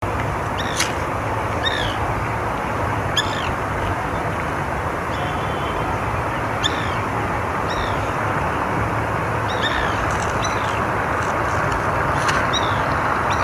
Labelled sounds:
White Woodpecker (Melanerpes candidus)
- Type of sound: call
- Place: Porto Alegre, RS, Brazil
- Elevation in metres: 15
- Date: 2011-07-31